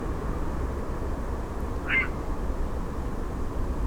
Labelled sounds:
Grey Heron (Ardea cinerea)
- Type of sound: flight call, nocturnal flight call
- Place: Great Britain (near Winchester), Hampshire, England, United Kingdom
- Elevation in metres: 40
- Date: 2020-10-08 21:03